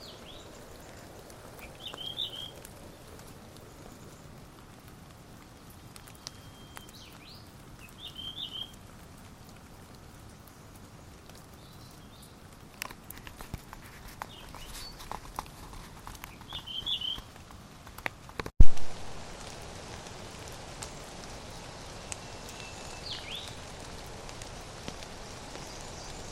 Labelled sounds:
Firethroat (Calliope pectardens)
- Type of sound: song